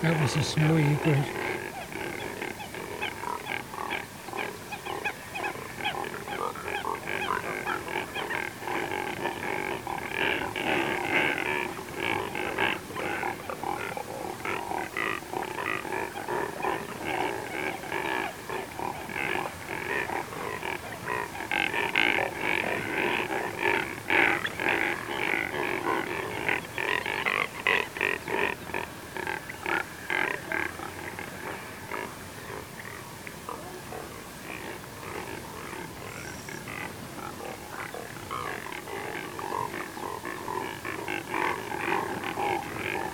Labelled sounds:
Neotropic Cormorant (Nannopterum brasilianum)
- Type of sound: call